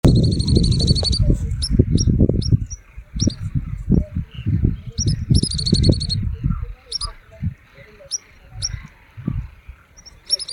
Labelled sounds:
Common Babbler (Argya caudata)
- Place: Surendranagar (near Vadla), Gujarat, India
- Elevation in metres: 10
- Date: 2023-01-08 15:30